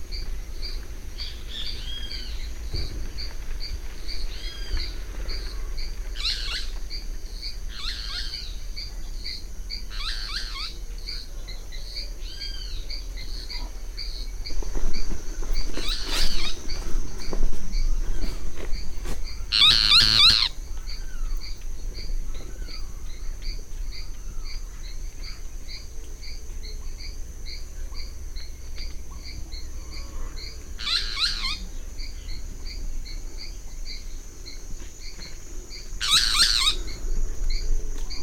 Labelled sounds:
Boat-billed Flycatcher (Megarynchus pitangua)
- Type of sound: song